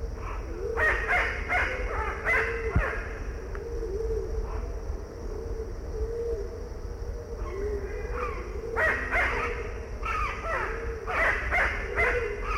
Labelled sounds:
Blue-backed Parrot (Tanygnathus sumatranus)
- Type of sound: call